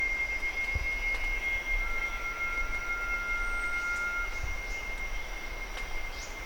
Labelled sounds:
Blue-banded Pitta (Erythropitta arquata)
- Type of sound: song
- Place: Tawau Hills Park, Sabah, Malaysia
- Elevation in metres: 266
- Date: 2011-04-11 6:12